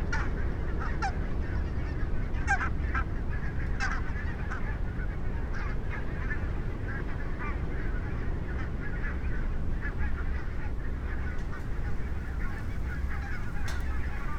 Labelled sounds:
Barnacle Goose (Branta leucopsis)